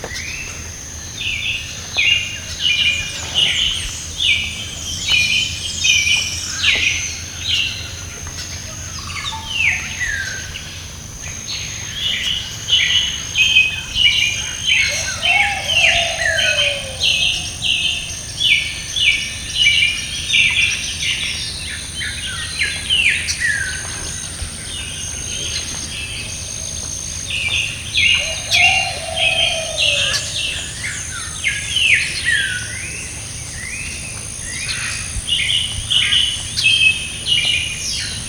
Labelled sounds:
Black-billed Thrush (Turdus ignobilis)
- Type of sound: song
- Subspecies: debilis
- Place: Rio Madeira, near Autazes, Amazonas., Brazil
- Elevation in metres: 30
- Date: 2014-05-28 06:00
- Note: In flooded igapó vegetation